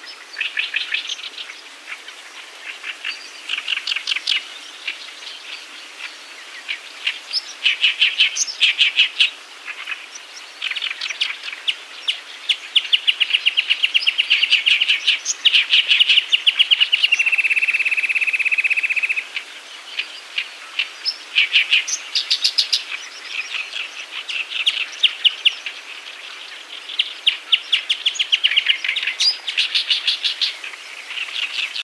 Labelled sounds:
Reed Parrotbill (Calamornis heudei)
- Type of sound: song